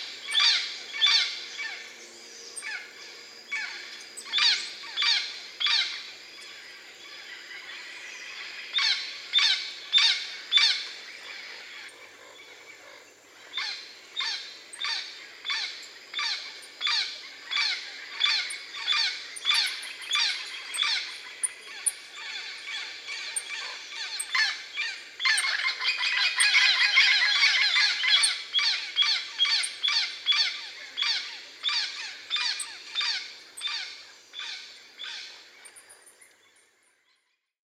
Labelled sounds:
Orange-winged Amazon (Amazona amazonica)